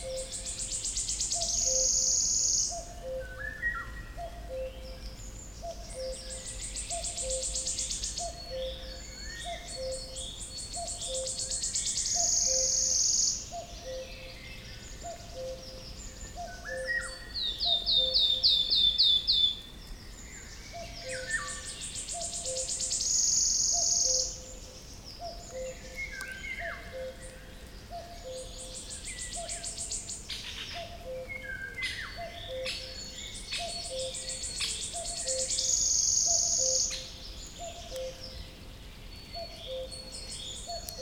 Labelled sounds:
Wood Warbler (Phylloscopus sibilatrix)
- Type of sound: song